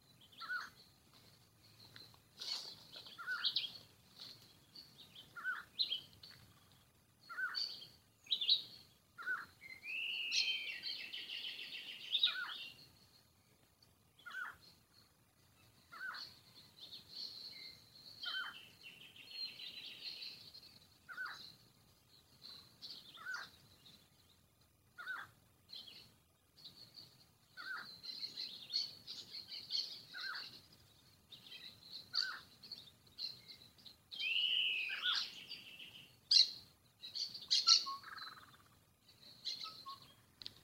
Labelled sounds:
Black-backed Antshrike (Thamnophilus melanonotus)
- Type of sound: song